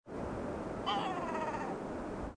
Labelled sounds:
Yellow-legged Gull (Larus michahellis)
- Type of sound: song
- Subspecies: atlantis
- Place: Montaña Clara, Lanzarote, Las Palmas, Canary Islands, Spain
- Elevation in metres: 200
- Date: 2020-01-31 05:00